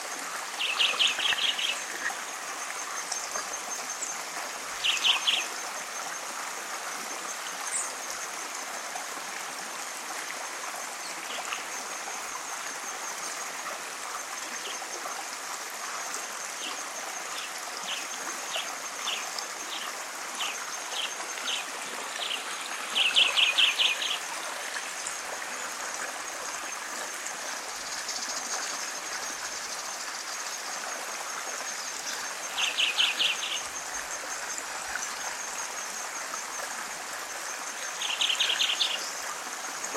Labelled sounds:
Barka Indigobird (Vidua larvaticola)
- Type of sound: song
- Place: Jemma Valley, Ethiopia
- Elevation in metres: 1500
- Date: 2018-11-26 11:30